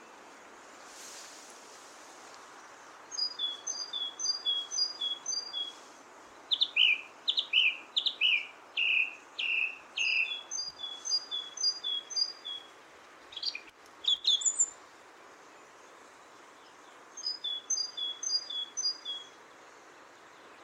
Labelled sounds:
Song Thrush (Turdus philomelos)
- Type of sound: song